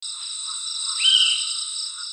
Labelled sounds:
Blue-winged Pitta (Pitta moluccensis)
- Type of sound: call
- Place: Bumbun Cegar Anjing, Taman Negara, Jerantut, Pahang, Malaysia
- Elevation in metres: 90
- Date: 2005-02-28 19:56